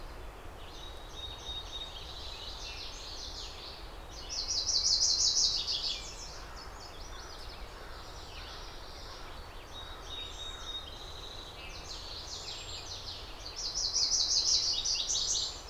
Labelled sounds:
MacGillivray's Warbler (Geothlypis tolmiei)
- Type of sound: song
- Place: Sinlahekin Wildlife Area (near Tonasket), Okanogan County, Washington, United States
- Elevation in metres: 500
- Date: 2022-06-07 09:00